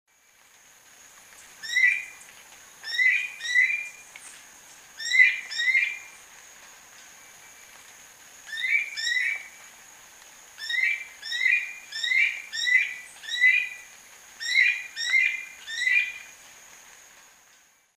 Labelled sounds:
Pale-vented Thrush (Turdus obsoletus)
- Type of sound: alarm call
- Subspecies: parambanus
- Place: Esmeraldas: El Placer, Ecuador
- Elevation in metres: 670
- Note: Moore et al. 2013: Bird Sounds of Ecuador DVD Presumably due to the presence of a raptor